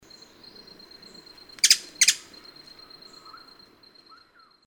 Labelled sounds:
Grey-hooded Attila (Attila rufus)
- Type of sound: Call
- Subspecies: rufus
- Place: Parque Estadual Intervales. Barra Grande, Brazil
- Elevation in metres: 800
- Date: 2004-04-06 07:21
- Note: Montane forest edge. Foraging very low down. This is Call b in our DVD-ROM 'Birds of Brazil'